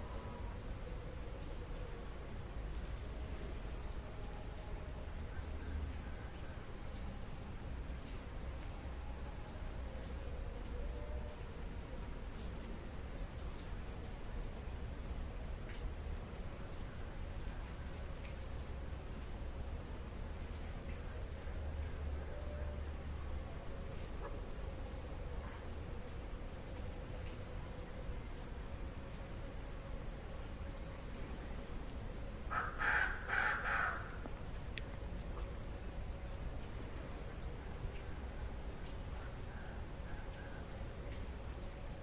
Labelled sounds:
Koklass Pheasant (Pucrasia macrolopha)
- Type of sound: call